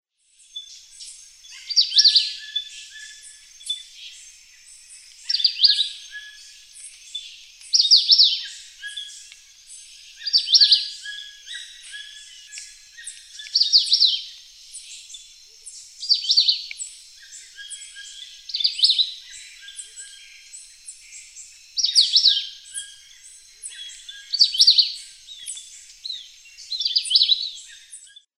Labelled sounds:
Buff-cheeked Greenlet (Pachysylvia muscicapina)
- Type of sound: song
- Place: Lower Rio Caura area, Bolivar 50 -, Venezuela
- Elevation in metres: 100
- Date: 1993-10-30